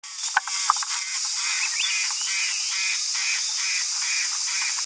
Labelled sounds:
Black-and-red Broadbill (Cymbirhynchus macrorhynchos)
- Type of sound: song
- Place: Kaeng Krachan National Park, Thailand
- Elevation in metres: 100
- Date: 2017-03-28 08:30